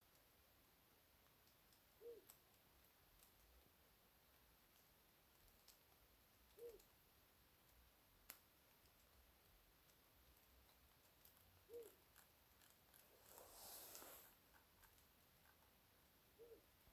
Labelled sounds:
Flammulated Owl (Psiloscops flammeolus)
- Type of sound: call, song
- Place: Todos Santos Cuchumatán, Huehuetenango, Guatemala
- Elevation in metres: 3200
- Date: 2020-02-24 20:45